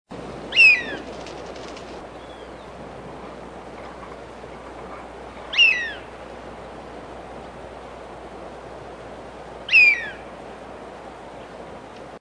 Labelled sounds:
Crane Hawk (Geranospiza caerulescens)
- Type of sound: call
- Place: Porteiras, Altinho, Pernambuco, Brazil
- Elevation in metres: 460
- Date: 2006-12-25 15:00
- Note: Caatinga